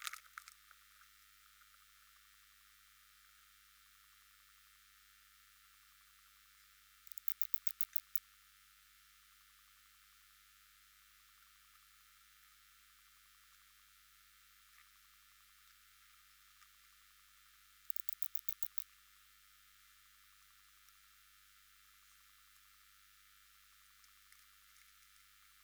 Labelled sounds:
Dodecanese Bright Bush-cricket (Poecilimon deplanatus)
- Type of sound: calling song